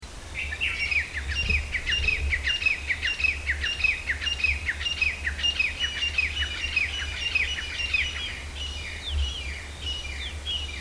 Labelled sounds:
Grey Francolin (Ortygornis pondicerianus)
- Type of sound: call
- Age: adult
- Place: Shreenagar Rural, Bharatpur, Rajasthan, India
- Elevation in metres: 180
- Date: 2007-03-21 08:00
- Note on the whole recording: Recorded in the hotel yard, Bharatpur Bird Park, where they came out of nearby forest. Recorded with Sony Minidisc MZ R700 recorder, fed to Mac G4 set for aiff format; level normalizer applied; converted to mp3